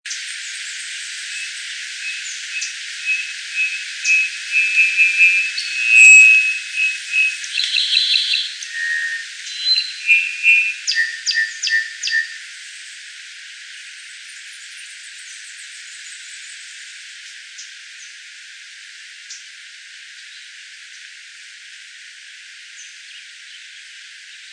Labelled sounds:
Cuban Solitaire (Myadestes elisabeth)
- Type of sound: song
- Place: Cuevas de los Portales, Pinar del Rio, Cuba
- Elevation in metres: 130
- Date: 2011-03-30 08:00